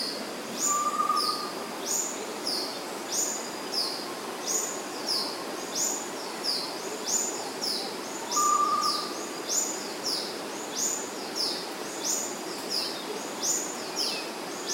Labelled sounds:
Grey Tinamou (Tinamus tao)
- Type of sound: song